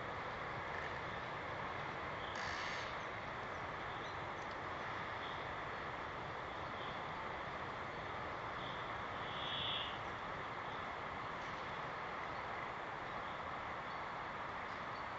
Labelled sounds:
Brambling (Fringilla montifringilla)